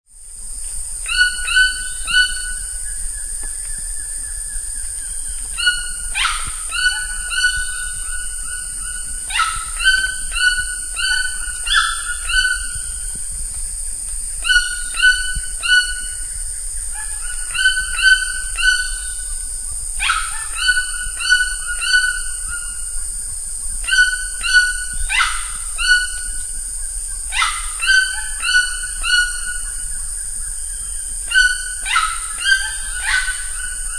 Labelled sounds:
White-throated Toucan (Ramphastos tucanus)
- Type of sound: song?
- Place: Manu Wildlife Centre, Madre de Dios, Peru
- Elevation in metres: 260
- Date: 2010-10-10 14:55